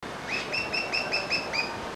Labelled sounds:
Black-throated Tody-Tyrant (Hemitriccus granadensis)
- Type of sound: song
- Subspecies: pyrrhops
- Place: Huiquilla (ACP) - Amazonas, Peru
- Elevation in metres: 2500